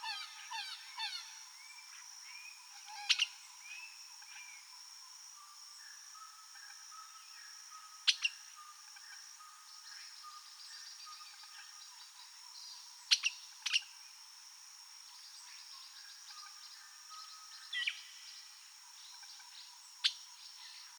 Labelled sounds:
Streaked Flycatcher (Myiodynastes maculatus)
- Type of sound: call